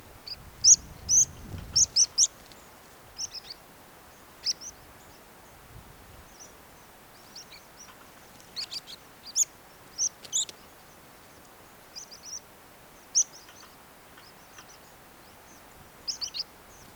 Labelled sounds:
Water Pipit (Anthus spinoletta)
- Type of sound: call, flight call, wing sound
- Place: Schlappinerjoch, Gargellen, Bez. Bludenz, Vorarlberg, Austria
- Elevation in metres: 2200
- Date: 2021-09-26 07:00
- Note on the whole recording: various calls, mountain pass, 2200m